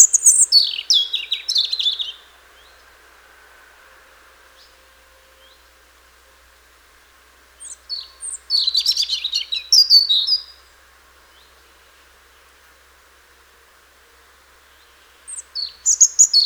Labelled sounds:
European Robin (Erithacus rubecula)
- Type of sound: song